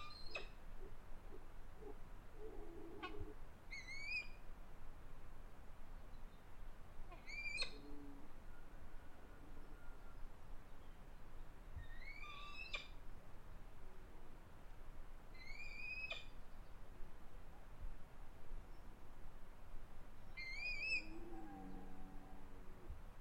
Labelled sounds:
Peregrine Falcon (Falco peregrinus)
- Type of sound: call